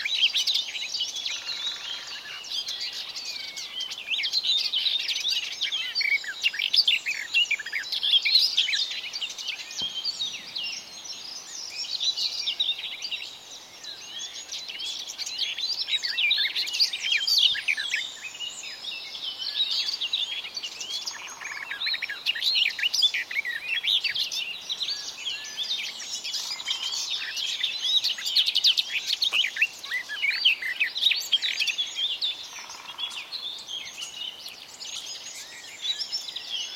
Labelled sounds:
Garden Warbler (Sylvia borin)
- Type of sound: song